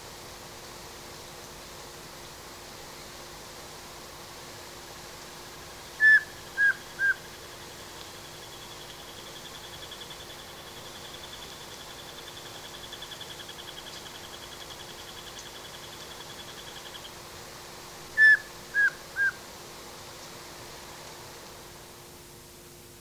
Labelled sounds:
Red-and-white Antpitta (Grallaria erythroleuca)
- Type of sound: song